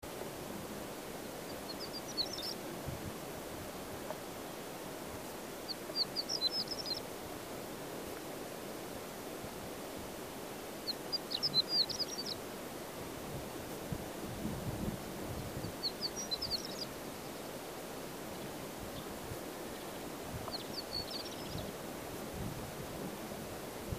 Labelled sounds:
Horned Lark (Eremophila alpestris)
- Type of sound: song
- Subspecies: penicillata
- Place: Stepantsminda (Kazbegi), Caucasius Mountains, Georgia
- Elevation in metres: 2600
- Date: 2013-05-06 07:00